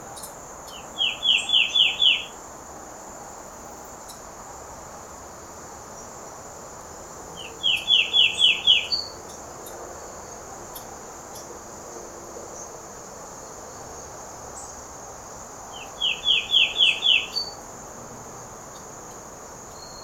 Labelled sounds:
Golden Vireo (Vireo hypochryseus)
- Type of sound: song
- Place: Cerro de San Juan (near Tepic), Tepic, Nayarit, Mexico
- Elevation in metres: 1000
- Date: 2019-10-01 11:00
- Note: Amplified. High pass filter